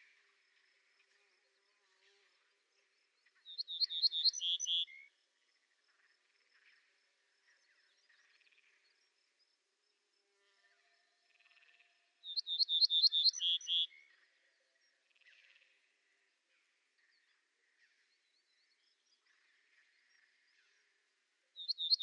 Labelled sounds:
Ortolan Bunting (Emberiza hortulana)
- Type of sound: song